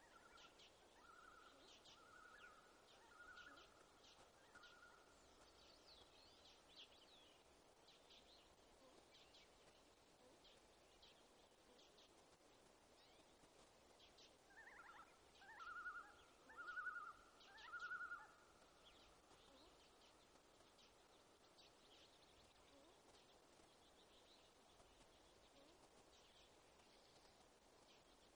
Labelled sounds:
Common Loon (Gavia immer)
- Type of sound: call